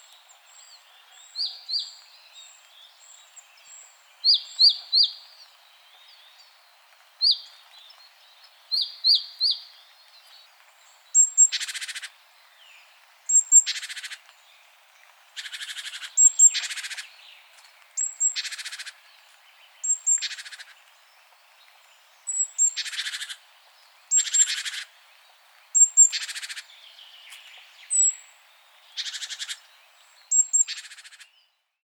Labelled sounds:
Great Tit (Parus major)